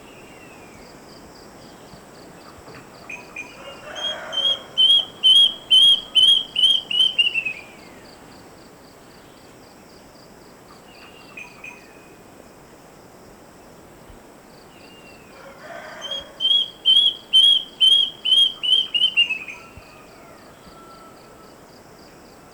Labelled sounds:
Plaintive Cuckoo (Cacomantis merulinus)
- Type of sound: dawn song
- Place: Lore Lindu National Park, Sulawesi, Indonesia
- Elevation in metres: 1900
- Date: 1997-08-11